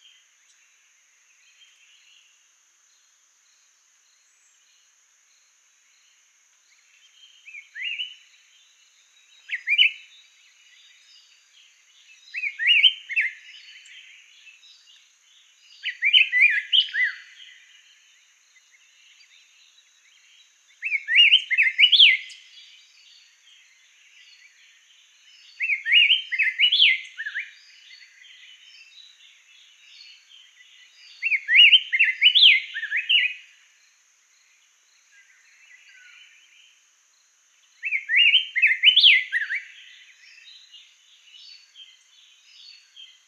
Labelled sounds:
Yellow Grosbeak (Pheucticus chrysopeplus)
- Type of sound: song